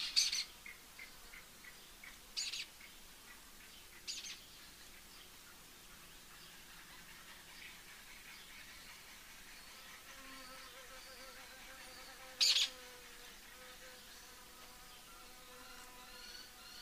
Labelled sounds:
Lesser Kestrel (Falco naumanni)